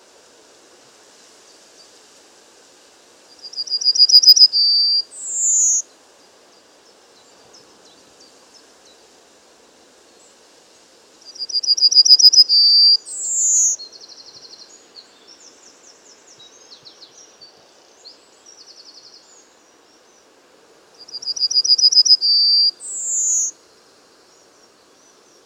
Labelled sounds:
Yellowhammer (Emberiza citrinella)
- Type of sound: song